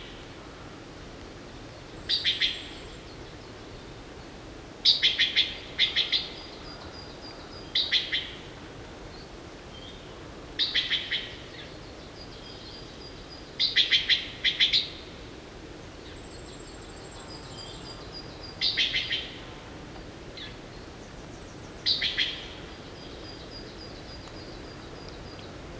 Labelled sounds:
Yellow-billed Blue Magpie (Urocissa flavirostris)
- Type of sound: call